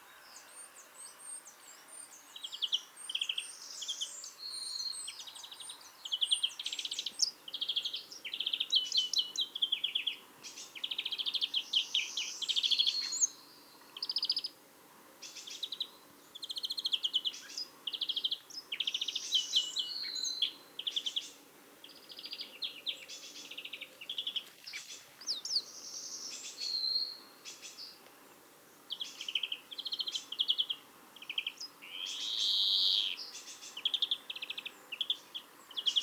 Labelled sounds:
European Greenfinch (Chloris chloris)
- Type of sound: song